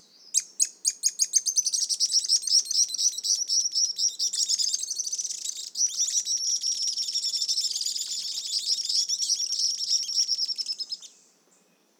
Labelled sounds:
Pallid Spinetail (Cranioleuca pallida)
- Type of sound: song
- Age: adult
- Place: Mata da torre, Brazil
- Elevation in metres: 1100
- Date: 2023-09-16 9:00